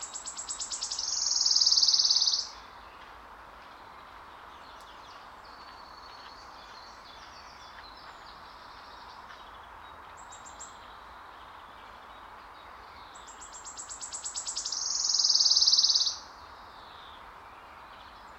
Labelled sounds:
Wood Warbler (Phylloscopus sibilatrix)
- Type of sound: song